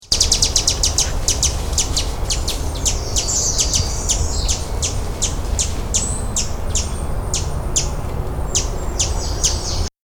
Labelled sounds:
Rufous-capped Brushfinch (Atlapetes pileatus)
- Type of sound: alarm call
- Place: AM Mexico Mex DF entrance Desierto de los Leones, Mexico
- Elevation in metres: 2950
- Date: 2010-06-21 8:20